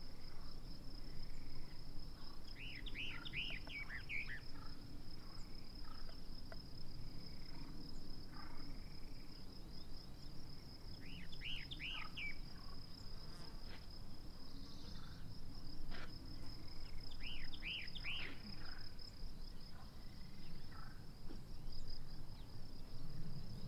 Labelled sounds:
Western Orphean Warbler (Curruca hortensis)